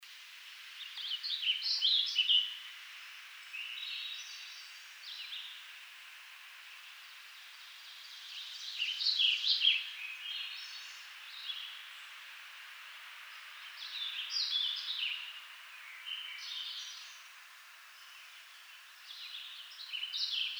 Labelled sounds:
Warbling Vireo (Vireo gilvus)
- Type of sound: song
- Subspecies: swainsoni
- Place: Luyben Mainline Access Road, Liard Highway, British Columbia, Canada
- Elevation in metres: 500
- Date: 2014-06-15 18:21